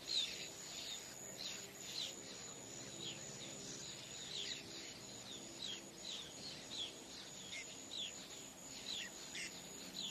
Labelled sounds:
Whiskered Tern (Chlidonias hybrida)